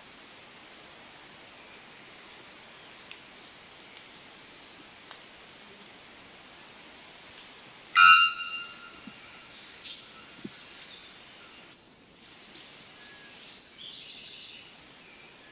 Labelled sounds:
Three-wattled Bellbird (Procnias tricarunculatus)
- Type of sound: song